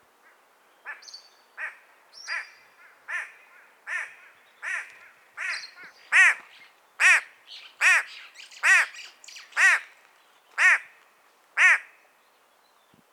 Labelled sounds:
White-bellied Go-away-bird (Crinifer leucogaster)
- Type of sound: call
- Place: Mpala Research Centre Campsite, Laikipia County, Kenya
- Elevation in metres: 1700
- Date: 2022-08-18 09:00
- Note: Olympus LS-12 + Sennheiser ME-66 (TBA)